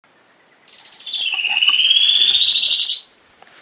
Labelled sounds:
Striped Woodcreeper (Xiphorhynchus obsoletus)
- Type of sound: song
- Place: Fundação Bradesco, Formoso do Araguaia, Tocantins, Brazil
- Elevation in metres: 200
- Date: 2018-10-27 16:41